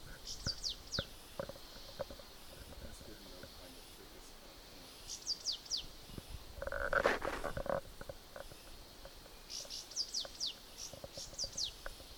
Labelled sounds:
Black-faced Grosbeak (Caryothraustes poliogaster)
- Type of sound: song
- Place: TCU Research Station, Costa Rica
- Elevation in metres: 700
- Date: 2011-05-23 10:00
- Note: Forest edge, 3 indivuals in a samll tree